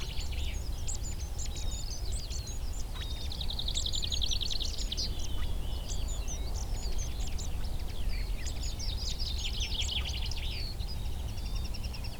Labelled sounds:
Long-tailed Tit (Aegithalos caudatus)